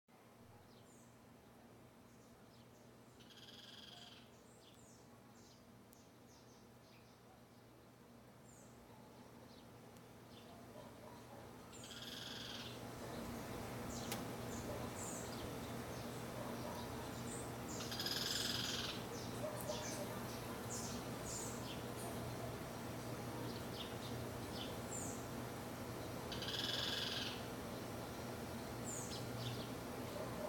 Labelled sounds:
Yellow-chinned Spinetail (Certhiaxis cinnamomeus)
- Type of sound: song
- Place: São Gonçalo, São Gonçalo, Rio de Janeiro, Brazil
- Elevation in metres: 0
- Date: 2022-01-28 09:00
- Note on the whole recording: Ave escondida em arbusto